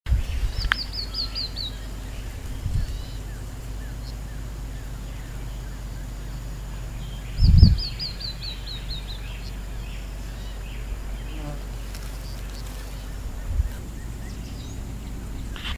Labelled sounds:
Plumbeous Seedeater (Sporophila plumbea)
- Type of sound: song
- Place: Cumaribo, Vichada, Colombia
- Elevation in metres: 110
- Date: 2008-10-10 07:30